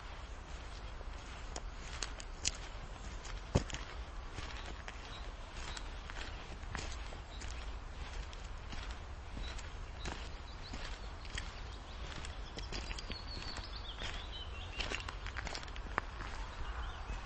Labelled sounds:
Willow Warbler (Phylloscopus trochilus)
- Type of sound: song